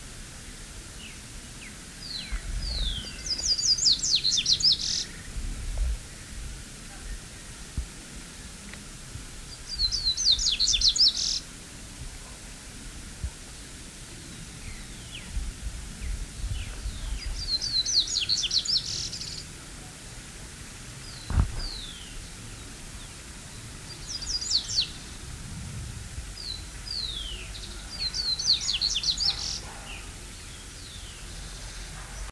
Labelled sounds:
Yellow-bellied Seedeater (Sporophila nigricollis)
- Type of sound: song